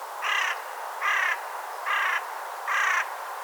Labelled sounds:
Carrion Crow (Corvus corone)
- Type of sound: call
- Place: Baikal Ringing Station, Tankhoy, Irkutsk, Russian Federation
- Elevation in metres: 440
- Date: 2018-06-08 06:48